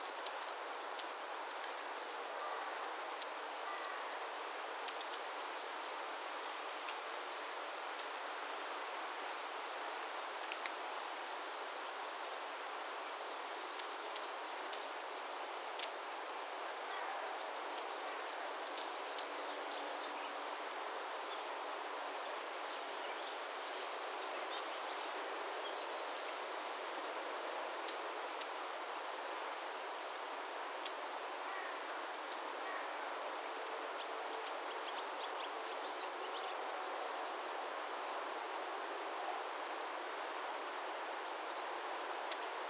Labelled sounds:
Long-tailed Tit (Aegithalos caudatus)
- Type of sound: call